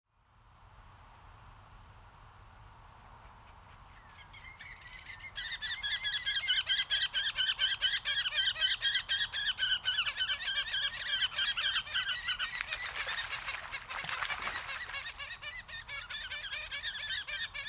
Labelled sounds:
Horned Grebe (Podiceps auritus)
- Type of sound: call, duet
- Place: Nyköping Municipality, Södermanland County, Sweden
- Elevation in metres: 20
- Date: 2022-06-11